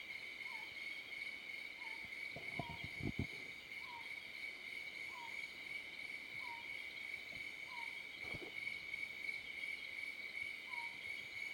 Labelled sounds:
Sao Tome Scops Owl (Otus hartlaubi)